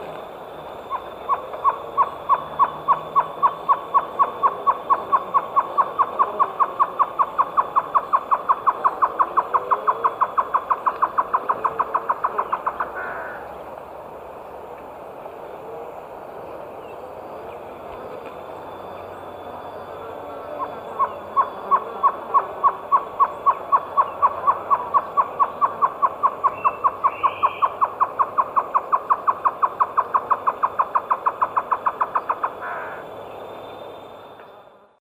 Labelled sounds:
Great Antshrike (Taraba major)
- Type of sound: song